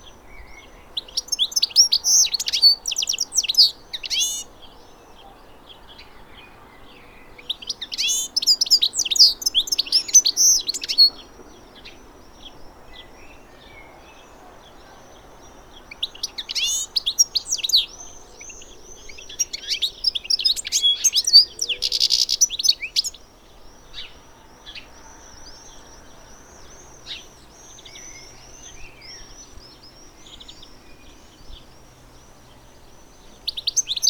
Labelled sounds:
European Goldfinch (Carduelis carduelis)
- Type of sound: song